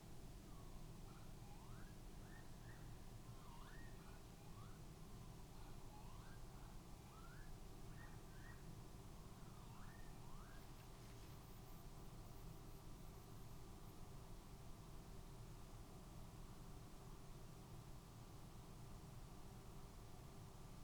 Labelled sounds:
Tawny Owl (Strix aluco)